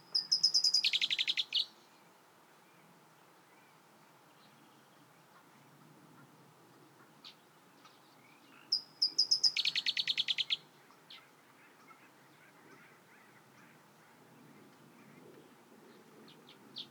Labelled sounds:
California Towhee (Melozone crissalis)
- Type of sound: song